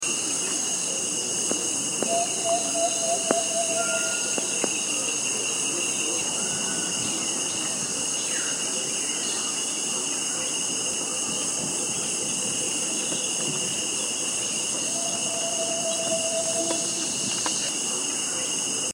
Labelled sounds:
Yellow-spotted Barbet (Buccanodon duchaillui)
- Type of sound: song
- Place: Kakum National Park, Ghana
- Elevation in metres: 170
- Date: 2014-02-23 15:00